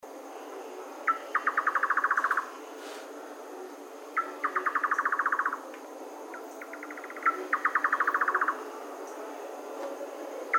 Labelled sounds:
Madagascar Nightjar (Caprimulgus madagascariensis)
- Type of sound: song
- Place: Lekona Vezo Hotel, Ifaty, Toliara Prov., Madagascar
- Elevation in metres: 5
- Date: 2007-11-25 01:30